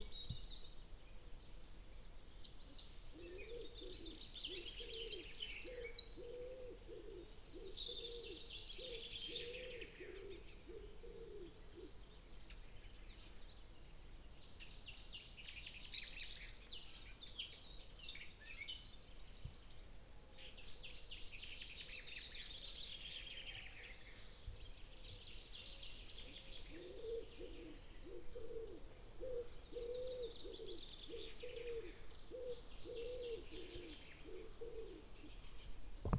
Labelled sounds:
Common Wood Pigeon (Columba palumbus)
- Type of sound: song
- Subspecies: azorica
- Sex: male
- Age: adult
- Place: Pau Velho, Praia da Vitória, Azores, Portugal
- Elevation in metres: 440
- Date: 2023-04-05 09:21